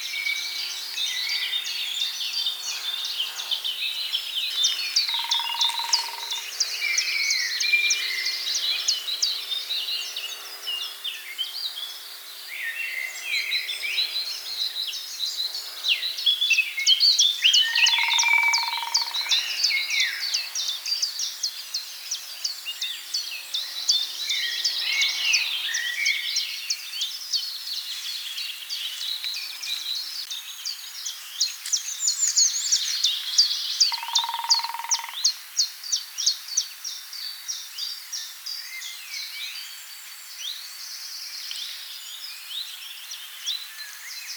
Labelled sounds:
Grey-headed Woodpecker (Picus canus)
- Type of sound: drumming